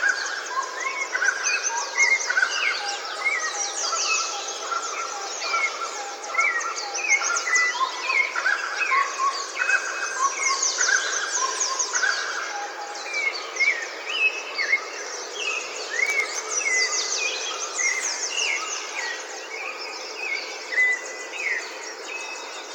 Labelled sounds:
Grey-cowled Wood Rail (Aramides cajaneus)
- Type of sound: song